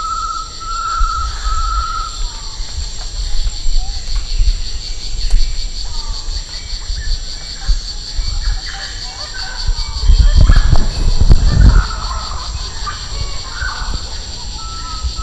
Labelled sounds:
Great Tinamou (Tinamus major)
- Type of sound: song